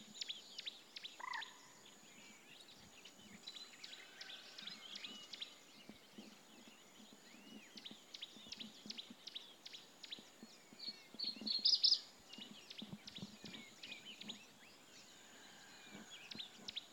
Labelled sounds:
Barratt's Warbler (Bradypterus barratti)
- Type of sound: call
- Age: adult
- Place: Ebeneser dam area, Haernertsburg, Limpopo, South Africa
- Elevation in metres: 1300
- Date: 2022-11-12 13:30